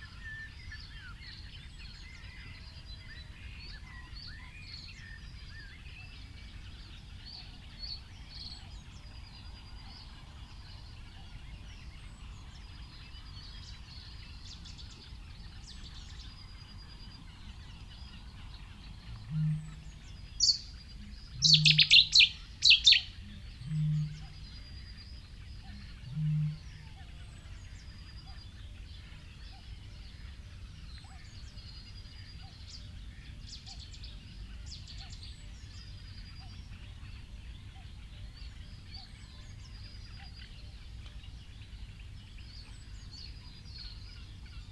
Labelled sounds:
Eurasian Bittern (Botaurus stellaris)
- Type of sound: song